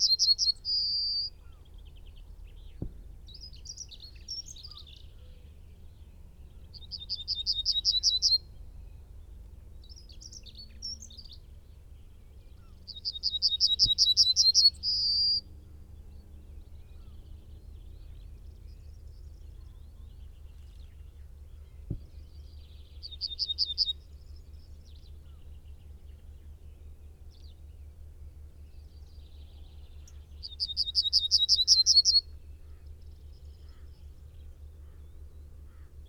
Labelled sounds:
Yellowhammer (Emberiza citrinella)
- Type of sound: song